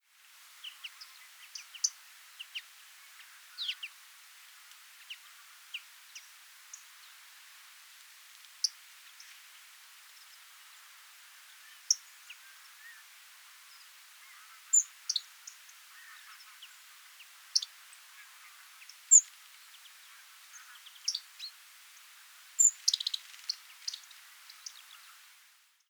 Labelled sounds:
Yellowhammer (Emberiza citrinella)
- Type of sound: call
- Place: Schiermonnikoog, Schiermonnikoog, Friesland, Netherlands
- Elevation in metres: 0
- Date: 2014-11-01 11:00